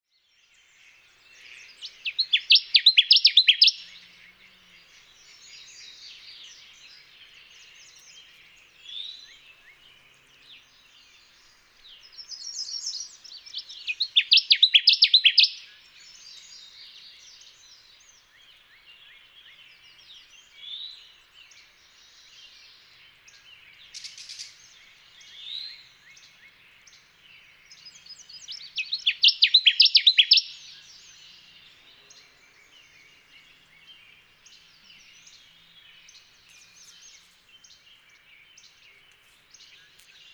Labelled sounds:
Connecticut Warbler (Oporornis agilis)
- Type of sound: call, song
- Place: Elsen's Hill, DuPage County, Illinois, United States
- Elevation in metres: 240
- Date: 2020-05-20 05:34
- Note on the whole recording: Two cuts from a bird well hidden in a thicket, with the second cut beginning approximately twenty minutes after the first (there was a long break in between singing), at which point the dawn chorus had picked up quite a bit